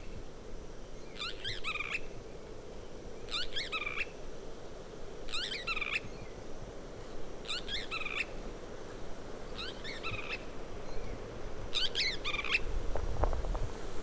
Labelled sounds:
Boat-billed Flycatcher (Megarynchus pitangua)
- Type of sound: song